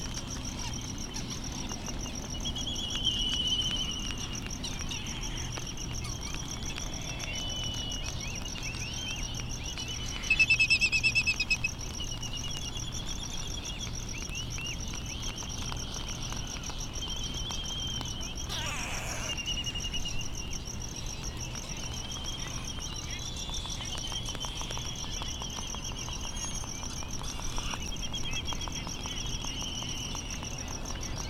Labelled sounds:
Laysan Albatross (Phoebastria immutabilis)